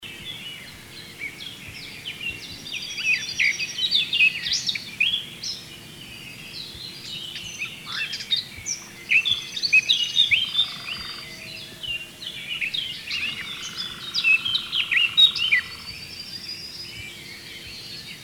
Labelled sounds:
Eurasian Blackcap (Sylvia atricapilla)
- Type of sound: song
- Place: La Grande Bougreliére, Pays de la Loire, France
- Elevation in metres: 100
- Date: 2010-07-15 05:51